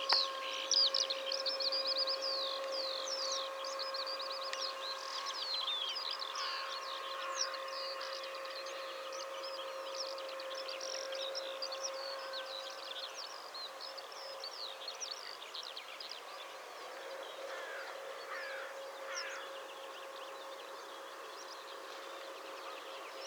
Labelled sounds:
Western Yellow Wagtail (Motacilla flava)